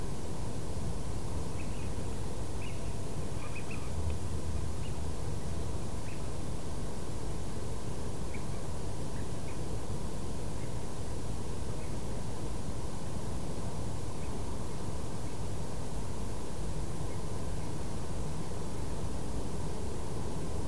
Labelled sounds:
Eurasian Wigeon (Mareca penelope)
- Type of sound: nocturnal flight call
- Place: Amersfoort, Graaf Janlaan, Utrecht, Netherlands
- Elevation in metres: 10
- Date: 2019-03-25 00:56
- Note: Alike mareca penelope but calls are shorter